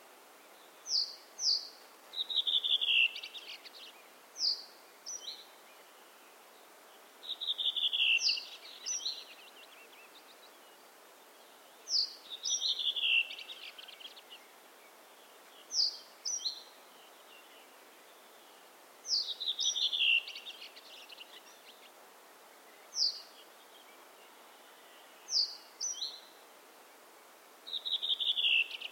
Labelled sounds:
Redwing (Turdus iliacus)
- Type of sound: song